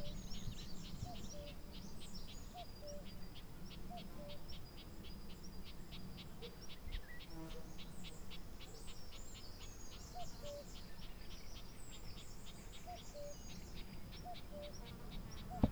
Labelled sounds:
Red-backed Shrike (Lanius collurio)